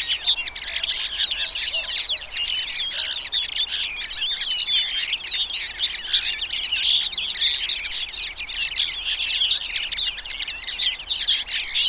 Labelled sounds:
Common Linnet (Linaria cannabina)
- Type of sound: subsong